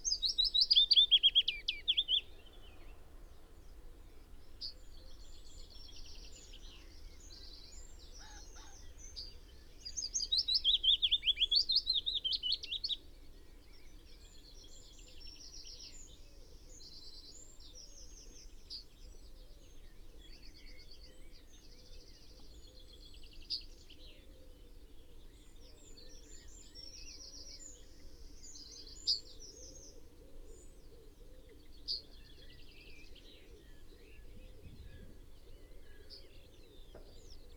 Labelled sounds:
Willow Warbler (Phylloscopus trochilus)
- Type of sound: song